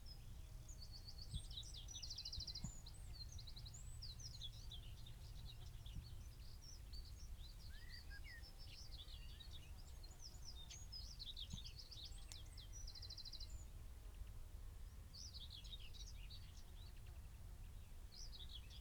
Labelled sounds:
Common Whitethroat (Curruca communis)
- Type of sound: song